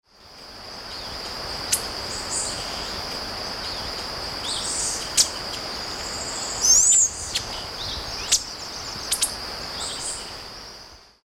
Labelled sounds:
Blue-necked Tanager (Stilpnia cyanicollis)
- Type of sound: call
- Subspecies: cyanopygia
- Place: Pichincha: Mindo area, Ecuador
- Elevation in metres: 1250